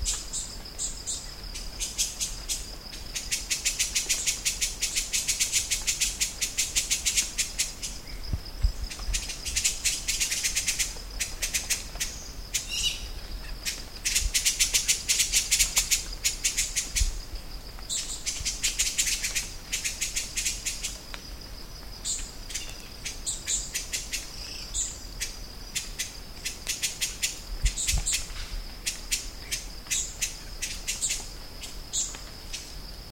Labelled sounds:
Red-crowned Ant Tanager (Habia rubica)
- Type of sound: call